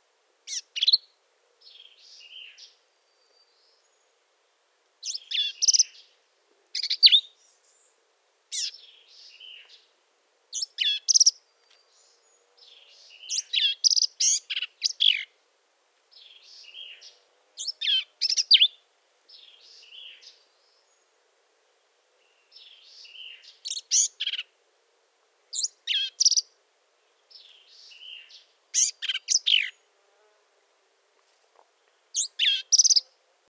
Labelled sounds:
Black-capped Vireo (Vireo atricapilla)
- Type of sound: song